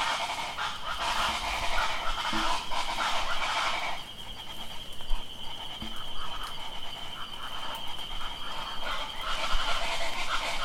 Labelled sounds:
Colombian Chachalaca (Ortalis columbiana)
- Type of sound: song